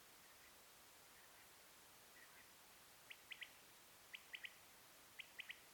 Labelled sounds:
Common Quail (Coturnix coturnix)
- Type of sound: song
- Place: Glaignes, Oise, Hauts-de-France, France
- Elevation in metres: 60
- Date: 2019-07-17 03:45
- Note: NFC during a night recording